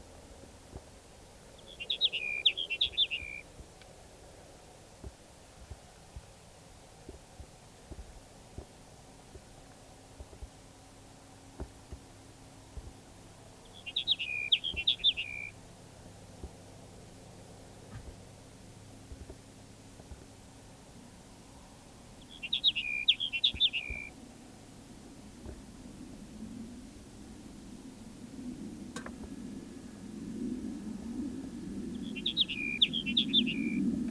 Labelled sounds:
Sagebrush Sparrow (Artemisiospiza nevadensis)
- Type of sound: song